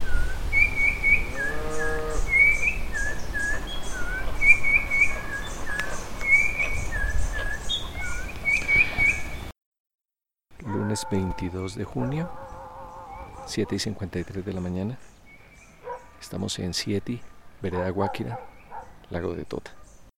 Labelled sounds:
Yellow-backed Oriole (Icterus chrysater)
- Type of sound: song
- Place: Hostal Xieti, Vereda Guáquira, Lago de Tota (5.553, -72.950) - Tota, Boyacá, Colombia
- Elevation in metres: 3020
- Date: 2020-06-22 07:50